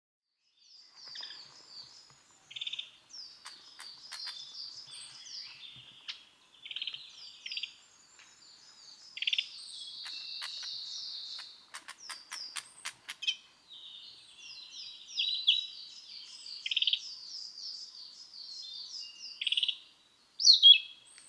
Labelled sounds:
Narcissus Flycatcher (Ficedula narcissina)